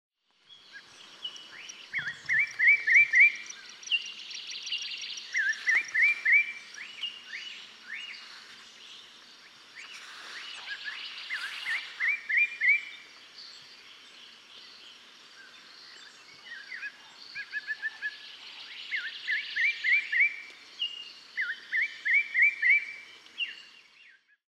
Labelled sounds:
Rüppell's Robin-Chat (Cossypha semirufa)
- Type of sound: song
- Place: South Pare mountains, Kilimanjaro, Tanzania
- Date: 2019-10-31 16:00